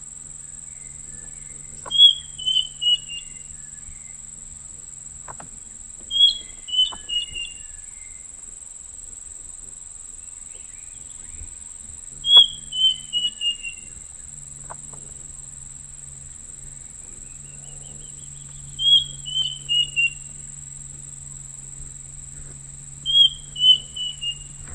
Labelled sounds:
Plaintive Cuckoo (Cacomantis merulinus)
- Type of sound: song